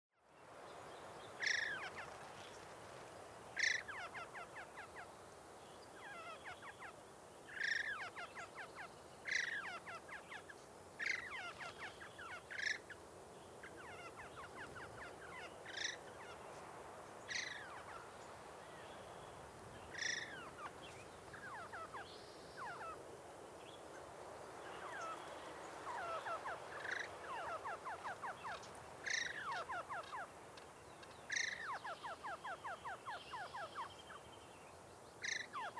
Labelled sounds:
Mountain Quail (Oreortyx pictus)
- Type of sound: call
- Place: Kitchen Creek Rd, south section, Cleveland National Forest, San Diego County, California, United States
- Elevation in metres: 1300
- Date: 2015-04-08 07:08
- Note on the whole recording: in dense bushes at close range